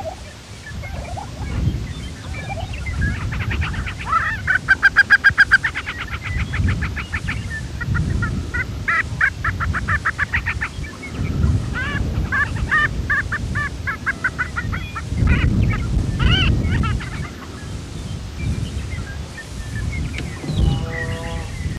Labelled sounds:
Lesser Prairie Chicken (Tympanuchus pallidicinctus)
- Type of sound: call